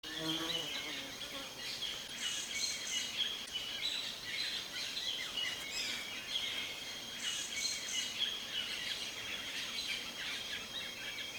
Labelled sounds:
Small Niltava (Niltava macgrigoriae)
- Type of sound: call
- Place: Putao, Kachin, Myanmar
- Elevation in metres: 950
- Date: 2014-11-27 08:00